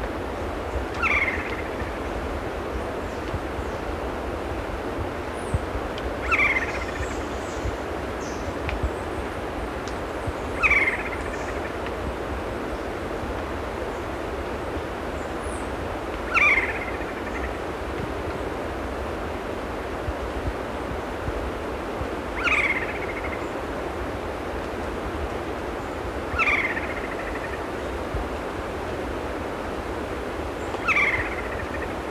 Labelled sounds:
Golden-headed Quetzal (Pharomachrus auriceps)